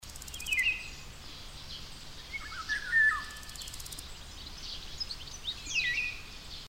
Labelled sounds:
Eurasian Golden Oriole (Oriolus oriolus)
- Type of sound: song
- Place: forest patch near Aerodromo de Alfés, Lleida, Catalunya, Spain
- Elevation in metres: 195
- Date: 2012-05-28 13:20
- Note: Male bird singing from tree (not seen). The bird was seen flying between trees every now and then, but would not show itself while in a tree